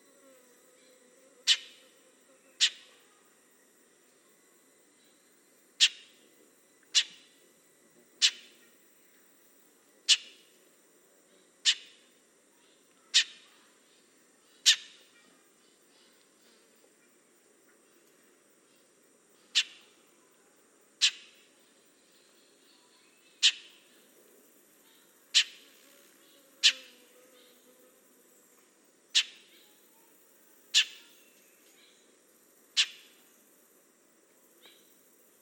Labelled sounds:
Oriental Dollarbird (Eurystomus orientalis)
- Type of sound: call